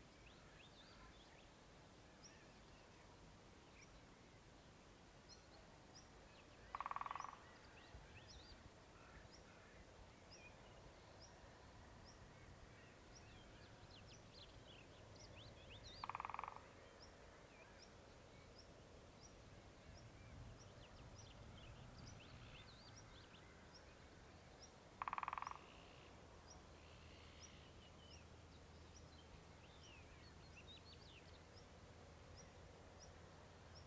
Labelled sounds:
Great Spotted Woodpecker (Dendrocopos major)
- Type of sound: drumming